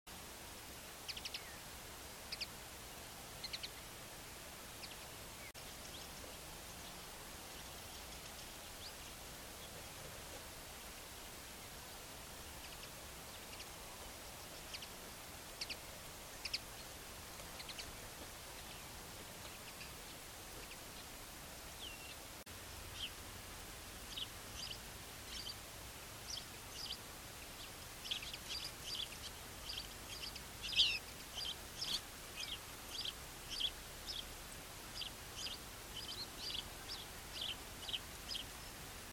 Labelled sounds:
Common Linnet (Linaria cannabina)
- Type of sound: flight call
- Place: arroyo algarbe, hinojos, huelva, andalucía, Spain
- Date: 2015-11-27
- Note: El lugar es un arroyo, ahora seco, en el que hay todo un mosaico de ecosistemas. La mayor parte de la cobertura vegetal originaria ha sido eliminada pero todavía quedan algunas zonas de eneal, tarajal y bosquetes de álamos enormes. Más lejos hay manchas de cultivos, pinares, incluso algunos bosques de quercíneas